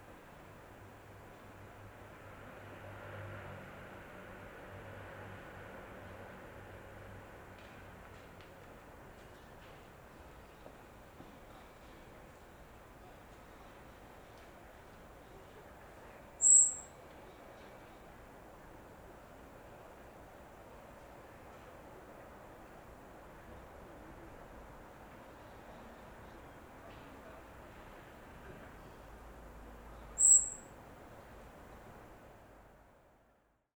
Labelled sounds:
Grey-backed Thrush (Turdus hortulorum)
- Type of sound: call